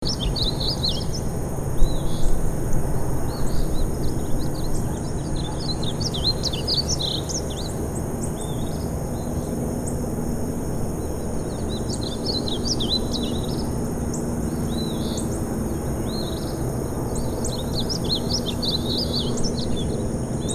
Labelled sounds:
Painted Bunting (Passerina ciris)
- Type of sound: song
- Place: Buda, Hays County, Texas, United States
- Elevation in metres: 200
- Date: 2019-07-28 07:30